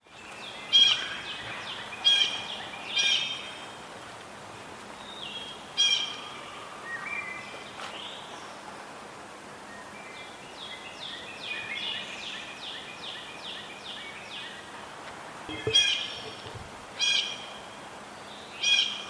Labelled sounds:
Blue Jay (Cyanocitta cristata)
- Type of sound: alarm call
- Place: Creek near Kentmere, Cumming, Georgia, United States
- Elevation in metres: 340
- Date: 2011-04-23 13:00